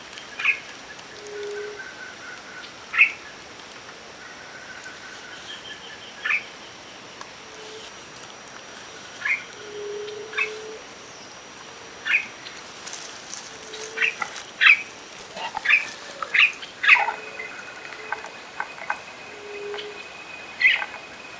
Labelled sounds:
Red-rumped Cacique (Cacicus haemorrhous)
- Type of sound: call
- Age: adult
- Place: Indiara, Goiás, Brazil
- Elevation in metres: 700
- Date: 2021-07-30 7:51